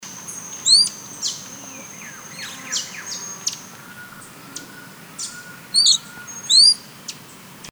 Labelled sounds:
White-browed Purpletuft (Iodopleura isabellae)
- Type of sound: canto
- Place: Ramal dos Índios - Carajás, Parauapebas-PA, Pará, Brazil
- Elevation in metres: 650
- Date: 2017-04-05 08:00
- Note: habitat:Amazônia - Centro Xingu; recorder:Sony PCM-M10; microphone:Sennheiser ME-066; volume setting:7.; weather:Nublado